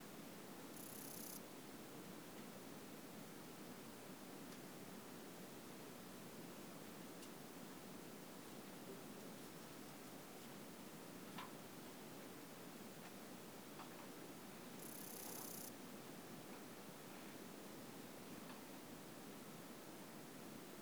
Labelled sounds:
Nahlaksia suphattra
- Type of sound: calling song
- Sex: male
- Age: adult
- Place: Nakhon Ratchasima, Khao Yai, Nam Tok Pakluai Mai (Orchid waterfall), Thailand
- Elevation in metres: 650
- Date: 1996-04-02 21:30
- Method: studio recording